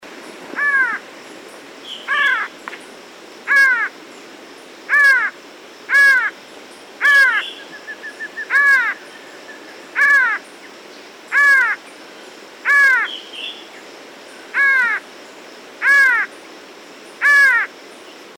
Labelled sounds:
Variable Antshrike (Thamnophilus caerulescens)
- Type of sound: call
- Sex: male
- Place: Teresópolis. Três Picos State Park. Fazenda Jacarandá, Brazil
- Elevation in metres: 1400
- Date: 2008-11-11 09:59